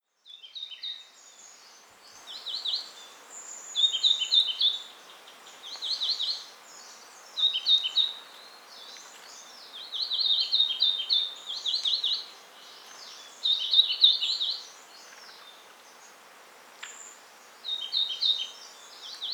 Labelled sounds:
Green Shrike-babbler (Pteruthius xanthochlorus)
- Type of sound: song
- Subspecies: xanthochlorus
- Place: Lalitpur (near Godawari), Bagmati, Central Development Region, Nepal
- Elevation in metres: 2660
- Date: 2023-03-26 11:33
- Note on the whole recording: Same two individuals as XC788638 & XC788642